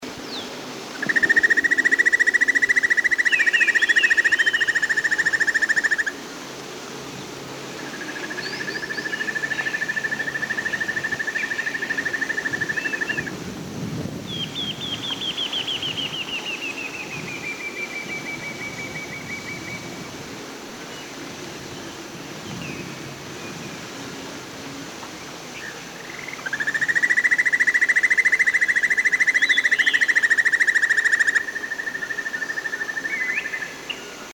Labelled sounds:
White-necked Puffbird (Notharchus hyperrhynchus)
- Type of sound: song
- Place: Explor Napo Lodge (canopy walkway), Peru
- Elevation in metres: 120
- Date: 2004-08-13